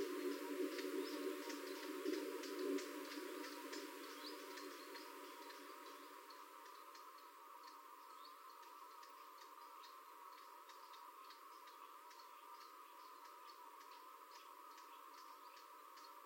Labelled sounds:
Eurasian Blackcap (Sylvia atricapilla)